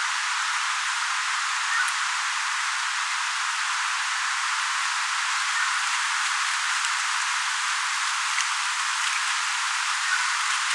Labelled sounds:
Green-headed Oriole (Oriolus chlorocephalus)
- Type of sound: call